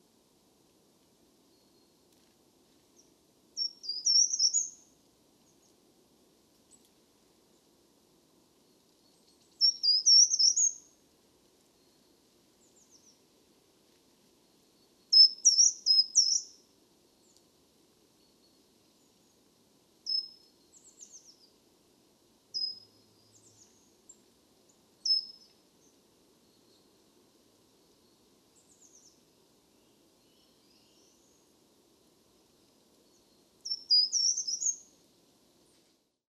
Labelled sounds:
Short-toed Treecreeper (Certhia brachydactyla)
- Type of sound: song